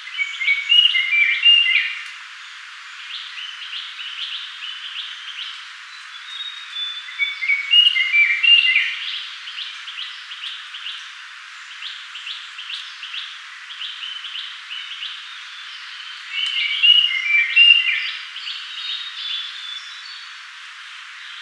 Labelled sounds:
Dapple-throat (Arcanator orostruthus)
- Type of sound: song